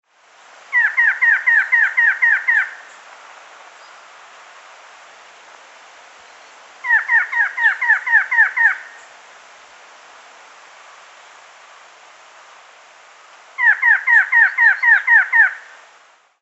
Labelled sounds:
Variable Antshrike (Thamnophilus caerulescens)
- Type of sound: song
- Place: Yaguarete Forest, Paraguay
- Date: 2000-08-12